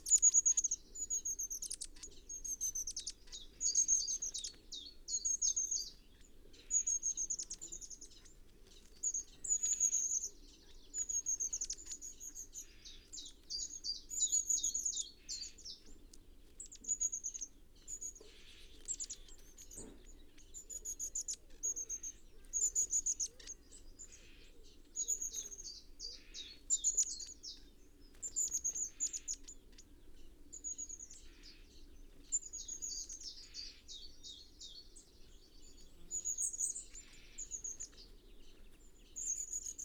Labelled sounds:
Common Chiffchaff (Phylloscopus collybita)
- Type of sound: song